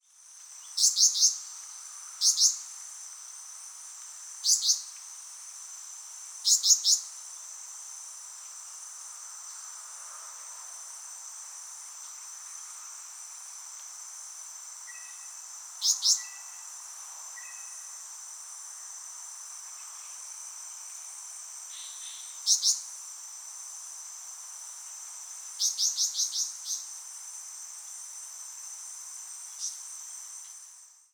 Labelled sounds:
Crimson-breasted Flowerpecker (Prionochilus percussus)
- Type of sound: call
- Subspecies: ignicapilla
- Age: adult
- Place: Panti Bird Sanctuary, Johor, Malaysia
- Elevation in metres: 10
- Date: 2022-08-07 08:30